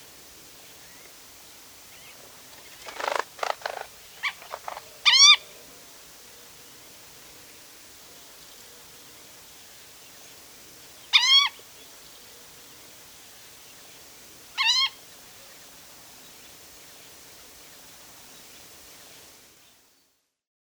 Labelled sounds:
Green-tailed Towhee (Pipilo chlorurus)